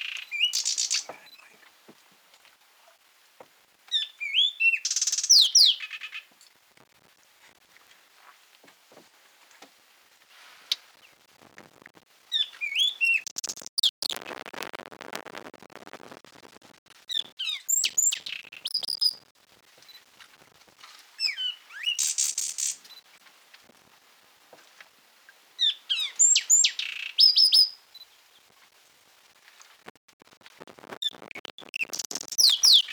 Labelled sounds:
Zapata Wren (Ferminia cerverai)
- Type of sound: song